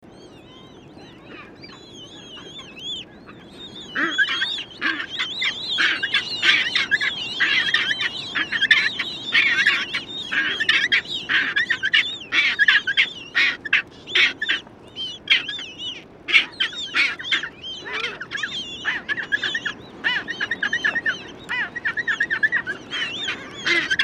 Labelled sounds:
Chinstrap Penguin (Pygoscelis antarcticus)
- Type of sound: call
- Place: Half Moon Island, South Shetland Islands, Antarctica
- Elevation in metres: 0
- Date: 2015-02-19 09:00
- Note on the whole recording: natural vocalization; calls from the same pair of birds as in XC254596, with a few begging juvenile birds nearby